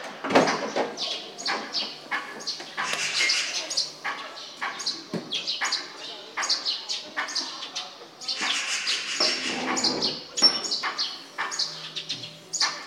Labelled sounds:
Brown Eared Pheasant (Crossoptilon mantchuricum)
- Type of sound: call